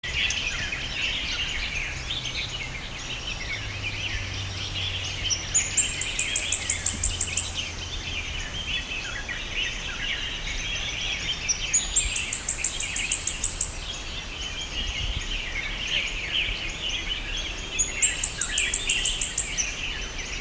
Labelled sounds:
Plain Flowerpecker (Dicaeum minullum)
- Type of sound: call, song
- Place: Hong Kong, China
- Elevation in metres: 200
- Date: 2020-03-07 09:30